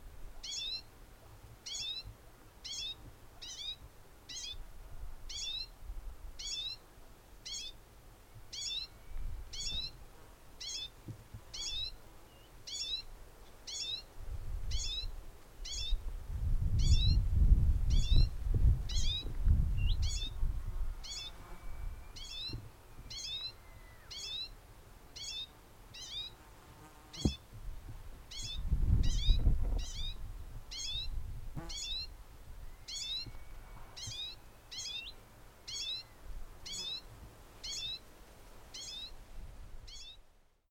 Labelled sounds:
Lesser Redpoll (Acanthis cabaret)
- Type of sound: call